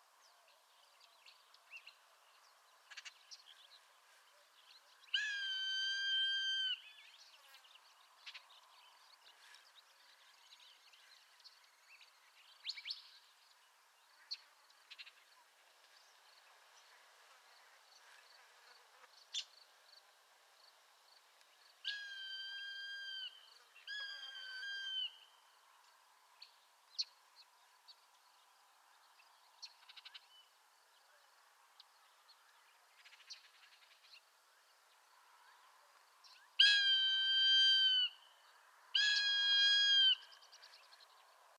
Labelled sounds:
Swainson's Hawk (Buteo swainsoni)
- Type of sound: call